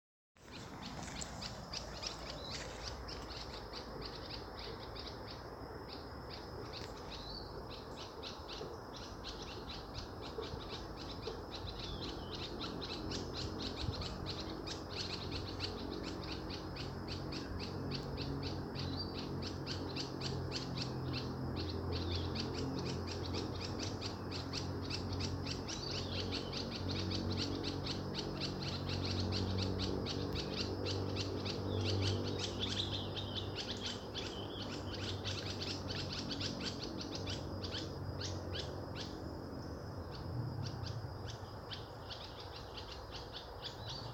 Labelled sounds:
Common Bulbul (Pycnonotus barbatus)
- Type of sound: alarm call, song
- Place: Karura Forest, Nairobi, Kenya
- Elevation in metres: 1700
- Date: 2020-05-30 11:00
- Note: There were two individuals who seemed to be agitated by something on the forest floor. They were both looking down and calling, they'd hop down the tree and keep calling at something on the forest floor. I tried to see what it was but couldn't find anything